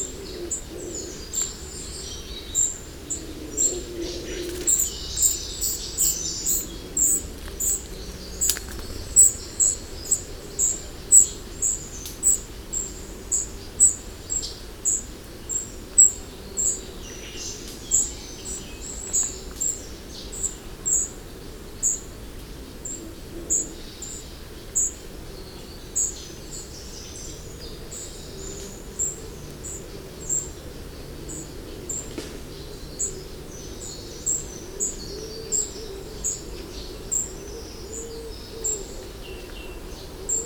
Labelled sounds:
Spotted Flycatcher (Muscicapa striata)